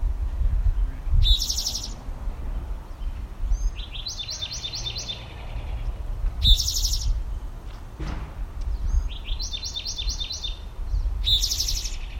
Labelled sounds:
Spotted Towhee (Pipilo maculatus)